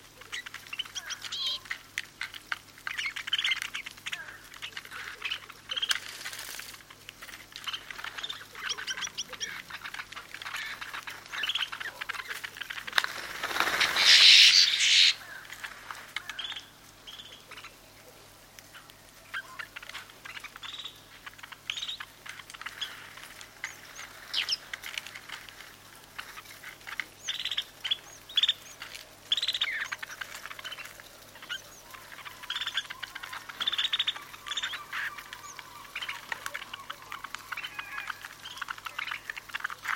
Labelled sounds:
Snow Bunting (Plectrophenax nivalis)